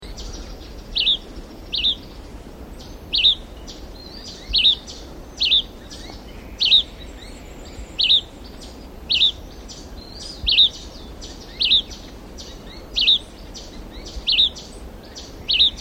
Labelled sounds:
Sierran Elaenia (Elaenia pallatangae)
- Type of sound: song
- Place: Chojña Khota, second lower camp; near Inquisivi, La Paz, Bolivia
- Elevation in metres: 2850
- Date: 1993-12-11 6:00
- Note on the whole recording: Certainty: 99%. Probably a pair